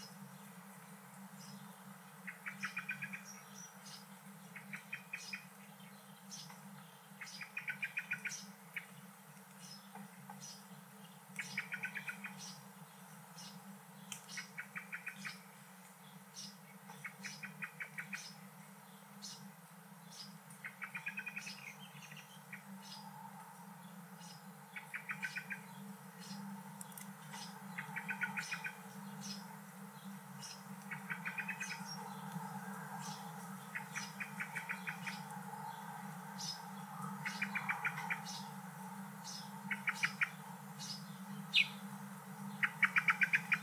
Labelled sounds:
Common Blackbird (Turdus merula)
- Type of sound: call